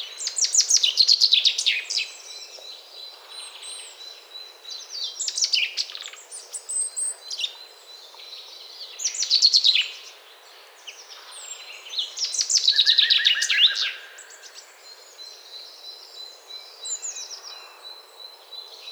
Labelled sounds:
Common Chaffinch (Fringilla coelebs)
- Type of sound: song